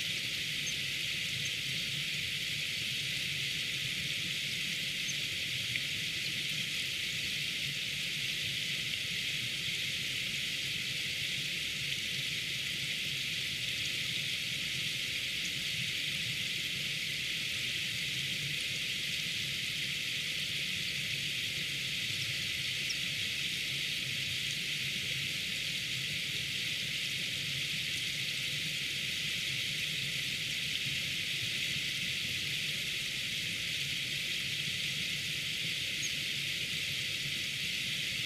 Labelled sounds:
White-throated Dipper (Cinclus cinclus)